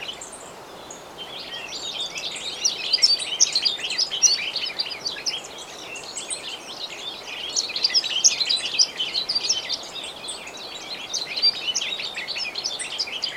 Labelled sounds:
Rustic Bunting (Emberiza rustica)
- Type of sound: song